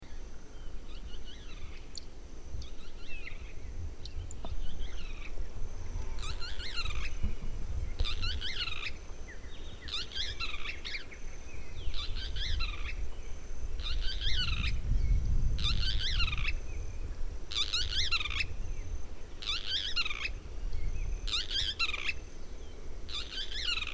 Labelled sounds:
Boat-billed Flycatcher (Megarynchus pitangua)
- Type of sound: song
- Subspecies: pitangua
- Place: Forestal Belga (Cruce Caballero), San Pedro, Misiones, Argentina
- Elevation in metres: 420
- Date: 2019-10-20 10:00
- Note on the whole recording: BLL536-14 "AVES ARGENTINAS/AOP Inventario Fauna"